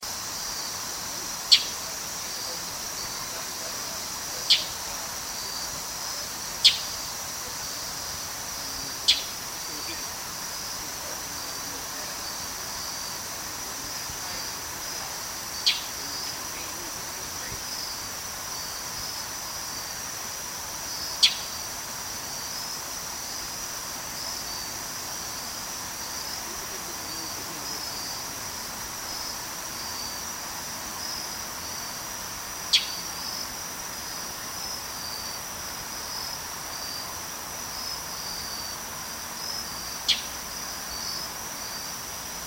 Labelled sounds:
Northern Mockingbird (Mimus polyglottos)
- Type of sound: call
- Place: Yard, Croton, New York, United States
- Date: 2015-08-28 19:30